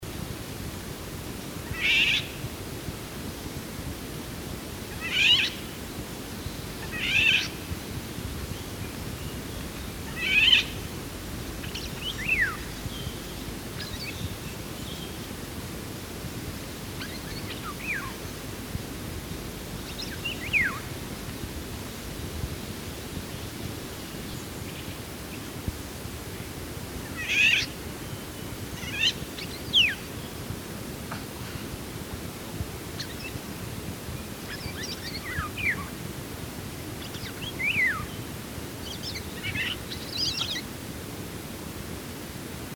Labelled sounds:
Eurasian Golden Oriole (Oriolus oriolus)
- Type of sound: call, song
- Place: Bialowieza, Poland
- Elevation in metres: 170
- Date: 1988-07-03
- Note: Ref. tape 2A 404-417,-424,-446,-455,-463